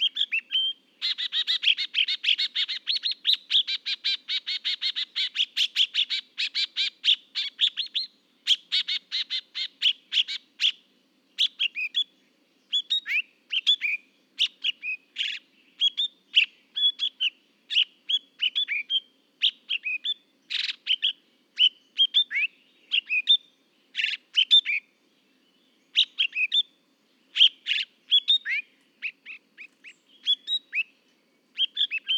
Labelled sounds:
Chestnut Bulbul (Hemixos castanonotus)
- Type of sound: song